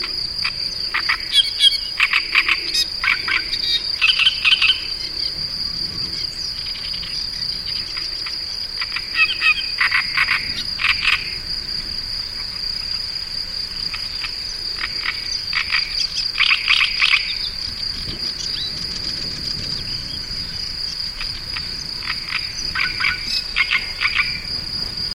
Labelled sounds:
Great Reed Warbler (Acrocephalus arundinaceus)
- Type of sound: song
- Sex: male
- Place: Kunszentmiklós, Bács-Kiskun, Hungary
- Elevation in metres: 85
- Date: 2016-05-08 17:46
- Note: The male was singing in the reed of a small channel. Technical details: Telinga parabola with Sennheiser ME62&K6&FEL MX preamp and Marantz pmd 620 MKII recorder